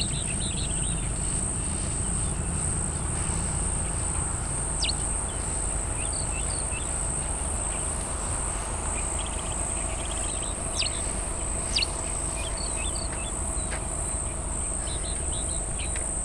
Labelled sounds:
Buff-bellied Mannikin (Lonchura melaena)